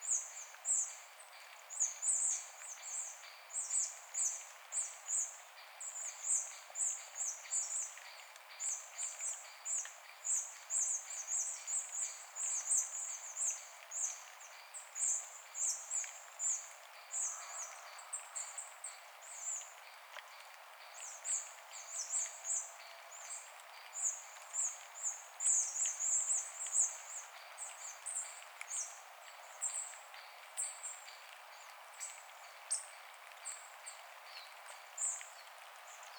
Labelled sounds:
Hawfinch (Coccothraustes coccothraustes)